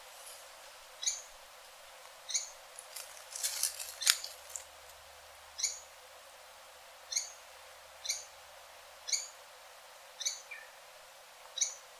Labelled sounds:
White-bellied Tody-Tyrant (Hemitriccus griseipectus)
- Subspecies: naumburgae